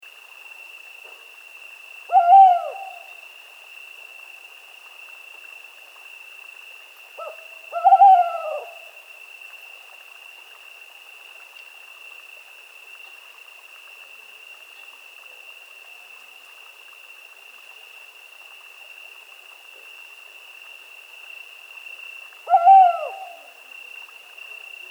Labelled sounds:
Tawny Owl (Strix aluco)
- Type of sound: call
- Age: adult
- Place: Ervedal, Avis, Portalegre, Portugal
- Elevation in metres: 200
- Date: 2021-09-25 20:30
- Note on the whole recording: Editing: High-pass filter, some amplification. Equipment: Olympus LS-12 digital recorder with Audio-Technica ATR 6550 shotgun